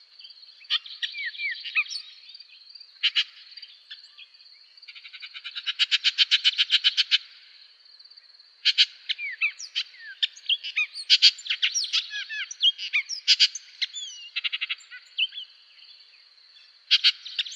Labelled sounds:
Bullock's Oriole (Icterus bullockii)